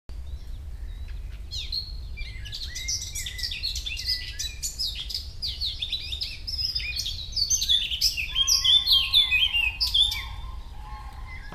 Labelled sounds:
Eurasian Blackcap (Sylvia atricapilla)
- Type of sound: song
- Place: Dahme-Spreewald (near Heidesee), Brandenburg, Germany
- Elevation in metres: 30
- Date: 2013-07-02 04:55